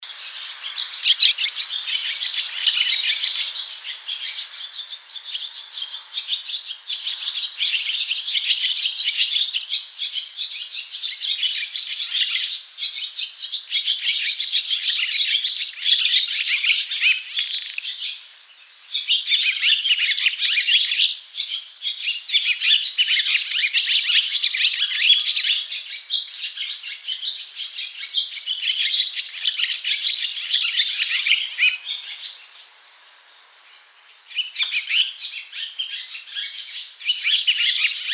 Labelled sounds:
Barn Swallow (Hirundo rustica)
- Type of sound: song
- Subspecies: erythrogaster
- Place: Madera, Madera, Chihuahua, Mexico
- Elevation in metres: 2000
- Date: 2013-08-10 05:25
- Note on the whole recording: song and calls of multiple birds breeding in eaves of our hotel, so some people noise, roosters